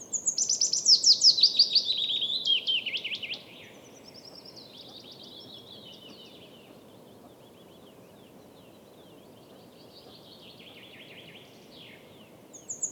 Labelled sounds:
Willow Warbler (Phylloscopus trochilus)
- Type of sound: song